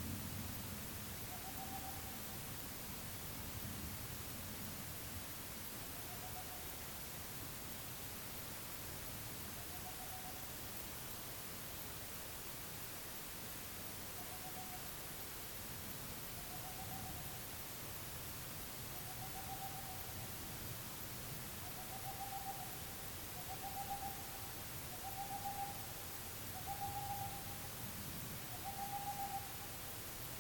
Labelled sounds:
Boreal Owl (Aegolius funereus)
- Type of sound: song